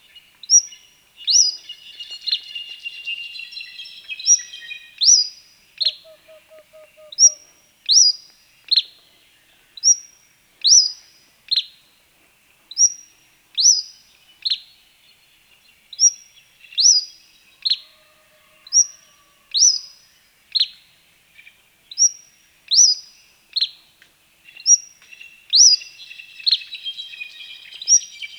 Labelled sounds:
Cordilleran Flycatcher (Empidonax occidentalis)
- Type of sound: song